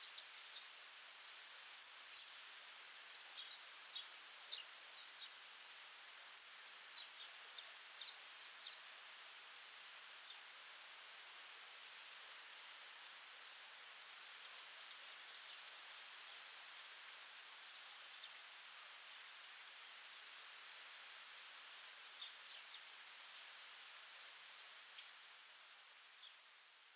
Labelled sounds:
Common Waxbill (Estrilda astrild)
- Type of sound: call